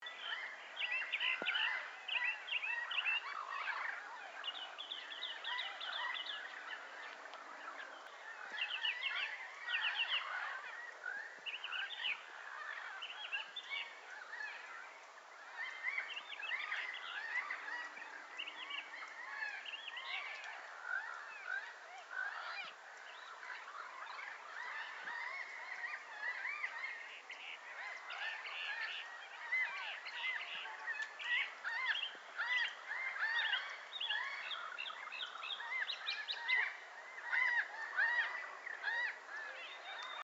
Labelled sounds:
Cuban Crow (Corvus nasicus)
- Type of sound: call
- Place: Near Hotel Finca/La Hacienda La Belén, Najasa, Camagüey, Cuba
- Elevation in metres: 90
- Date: 2014-12-25 15:30
- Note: Location on map approximate, but flock of about 40 birds seen in group of palms near a cemetery near Hotel Finca/La Hacienda La Belen. Birds garrulous and social, calling for much of the time they were in view, which was 20+ minutes; same birds as in XC318134 and XC318146. Some filtering done to remove wind and road noise